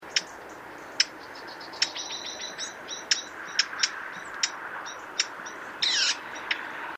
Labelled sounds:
Eurasian Blackcap (Sylvia atricapilla)
- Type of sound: call
- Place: Serra de Rogent-Colllbató, Spain
- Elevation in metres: 300
- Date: 2011-12-10 17:38